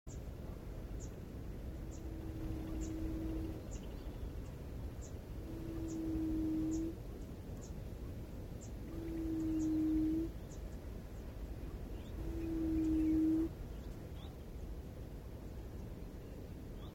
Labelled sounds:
Common Buttonquail (Turnix sylvaticus)
- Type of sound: song
- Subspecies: sylvaticus
- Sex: female
- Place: sidi moussa-oualidia, el jadida, marruecos, Morocco
- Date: 2017-06-23
- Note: Sesión 25 de canto de una hembra. En esta ocasión sólo conseguí grabar de cerca uno de los ejemplares y no los dos. Volví a repetir localidad en la parcela donde grabé el día 21 de junio pues se dio la peculiar circunstancia de que había dos hembras de torillo cantando a la vez pues sus territorios eran anexos. Coloqué dos grabadoras intentando que cada uno de los aparatos coincidieran cerca del cantadero de cada uno de los ejemplares. Por desgracia hay motores de gasolina cercanos que los lugareños utilizan para accionar bombas de agua con las que regar sus parcelas de cultivo, pero el audio tiene el suficiente interés ornitológico como para subirlo a la web aun con un fuerte filtraje el cual, por otra parte, no parece afectar al canto demasiado debido a su concreto rango de frecuencia sonora. El torillo andaluz tiene una interesante inversión en los papeles sexuales poco frecuente en las aves, ya que la hembra, que es más colorida y casi un tercio mayor que el macho, canta y defiende el territorio mientras que él es quien incuba y cuida de los polluelos